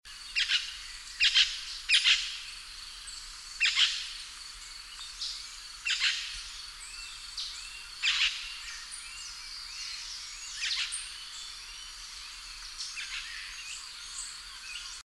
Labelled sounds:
Scaly-headed Parrot (Pionus maximiliani)
- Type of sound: song
- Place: Vale do Selke Pequeno, Pomerode, Santa Catarina, Brazil
- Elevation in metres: 150
- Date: 2009-09-06